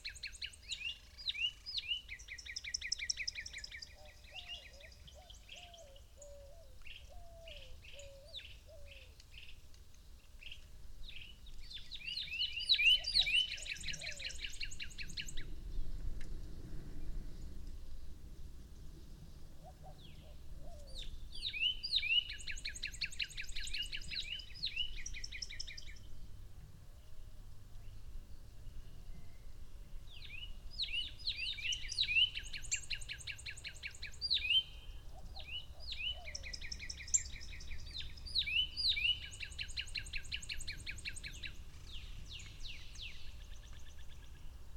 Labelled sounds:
Northern Cardinal (Cardinalis cardinalis)
- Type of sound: song